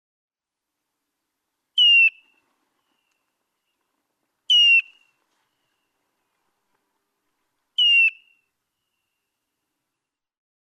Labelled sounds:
Tawny Antpitta (Grallaria quitensis)
- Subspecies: alticola